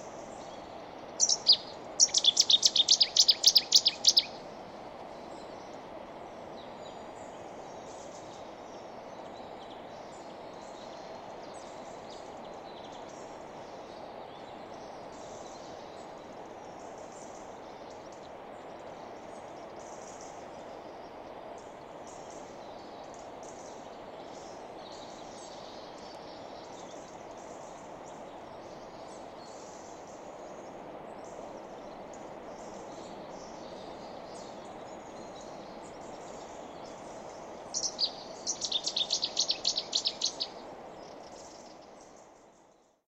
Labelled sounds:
Cetti's Warbler (Cettia cetti)
- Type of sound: song